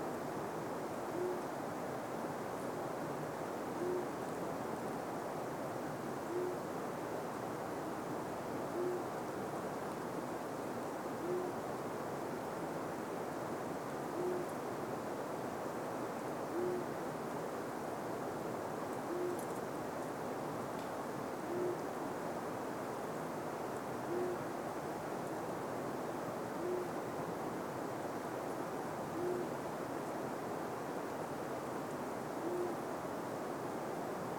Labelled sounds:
Long-eared Owl (Asio otus)
- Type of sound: song